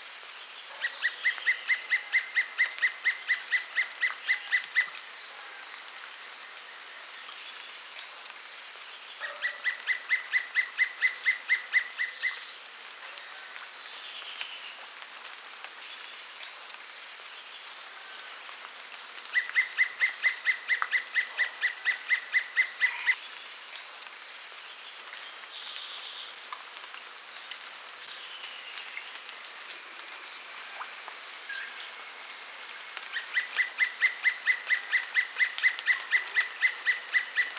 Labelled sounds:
Northern White-fringed Antwren (Formicivora intermedia)
- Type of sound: song